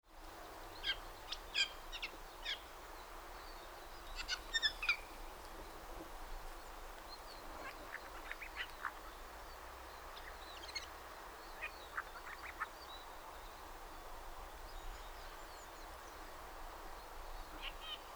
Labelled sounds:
Eurasian Jay (Garrulus glandarius)
- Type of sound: call, imitation
- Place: Gmina Lipowiec Kościelny, mławski, mazowieckie, Poland
- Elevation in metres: 160
- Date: 2017-03-01 09:30